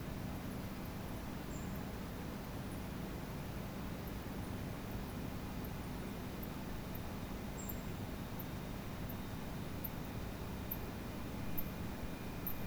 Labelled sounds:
European Robin (Erithacus rubecula)
- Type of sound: call
- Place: Valencia city, Comunidad Valenciana, Spain
- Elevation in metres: 10
- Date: 2020-03-14 02:40